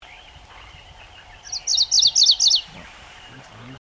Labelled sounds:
MacGillivray's Warbler (Geothlypis tolmiei)
- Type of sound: song
- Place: Sunrise Camp, Pinenut Mountains, Douglas County, Nevada, United States
- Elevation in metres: 2000
- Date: 2019-05-08 06:30